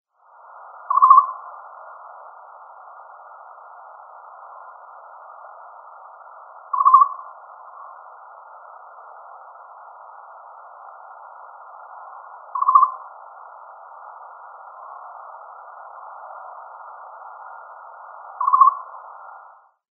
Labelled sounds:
African Scops Owl (Otus senegalensis)
- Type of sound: call
- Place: Kerio Valley, Kenya
- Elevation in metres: 1125
- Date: 2012-03-01 19:00